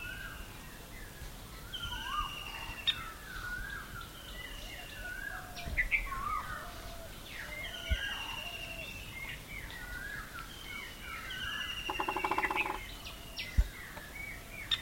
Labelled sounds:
Fulvous-breasted Woodpecker (Dendrocopos macei)
- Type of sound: call